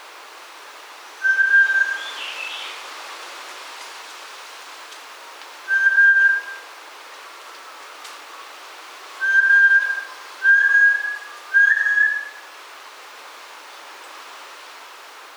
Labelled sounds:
Rufous-throated Partridge (Arborophila rufogularis)
- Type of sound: song